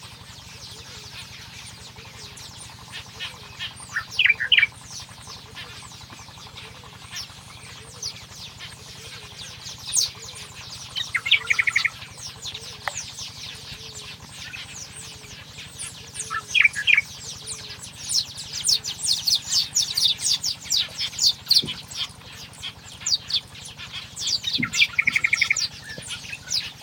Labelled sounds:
Lesser Swamp Warbler (Acrocephalus gracilirostris)